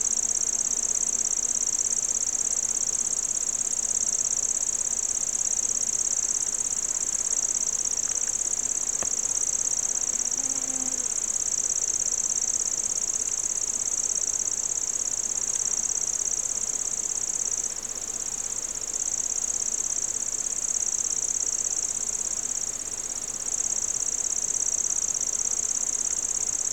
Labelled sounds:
Lanceolated Warbler (Locustella lanceolata)
- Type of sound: song